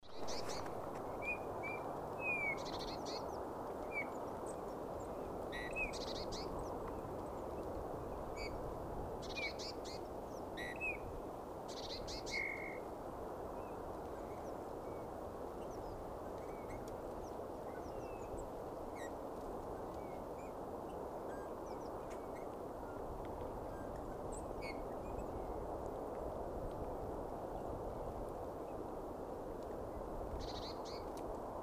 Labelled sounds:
Eurasian Bullfinch (Pyrrhula pyrrhula)
- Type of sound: song
- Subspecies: europaea
- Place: above Riedeben, Stubaier Alpen, Tirol, Austria
- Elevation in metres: 1050
- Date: 2011-02-23 15:08